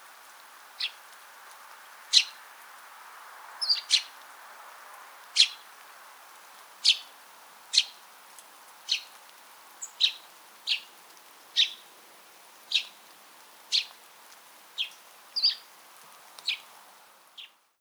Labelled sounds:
Eurasian Tree Sparrow (Passer montanus)
- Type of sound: call